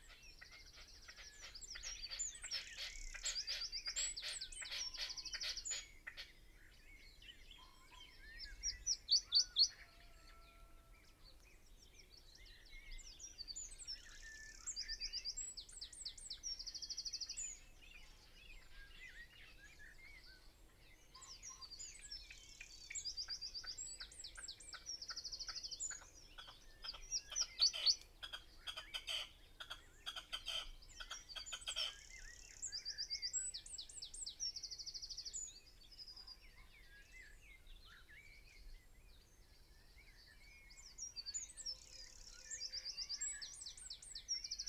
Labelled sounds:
Willow Warbler (Phylloscopus trochilus)
- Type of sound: song